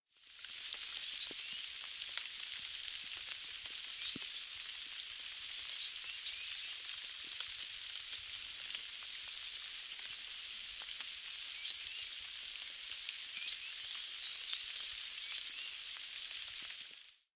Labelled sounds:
White-banded Tyrannulet (Mecocerculus stictopterus)
- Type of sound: call
- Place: Carpish Tunnel, Huánuco, Peru
- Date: 2008-07-30 09:00
- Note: ID certainty 100%. (Archiv. tape 533 side A track 177 seq. A)